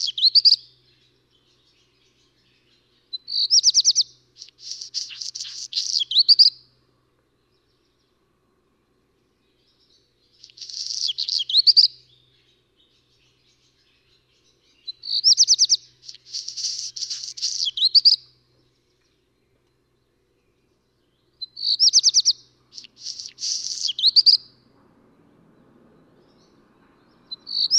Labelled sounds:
Black Redstart (Phoenicurus ochruros)
- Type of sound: song